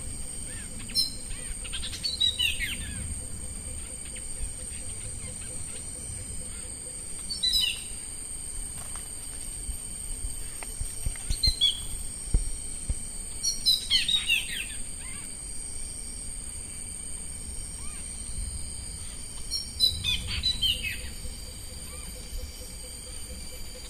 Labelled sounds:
Malayan Black-capped Babbler (Pellorneum nigrocapitatum)
- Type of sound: call
- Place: Panti Bird Sanctuary, Johor, Malaysia
- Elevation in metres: 30
- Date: 2014-08-01 16:00
- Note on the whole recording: At least 3 birds chasing each other and calling from either side of path. Walking across trail many times